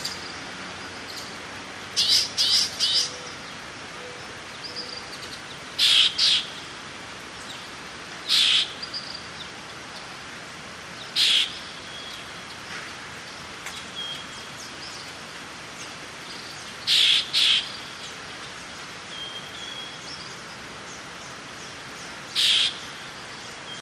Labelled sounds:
Palmchat (Dulus dominicus)
- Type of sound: call